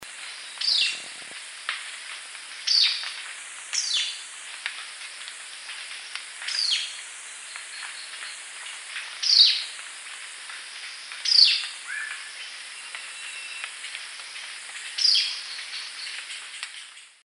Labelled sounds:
Black-capped Foliage-gleaner (Philydor atricapillus)
- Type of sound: call
- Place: Ubatuba, SP. Folha Seca, Brazil
- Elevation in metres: 30
- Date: 1997-05-02 07:00
- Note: Lowland forest. This is Call C in our DVD-ROM 'Birds of Brazil'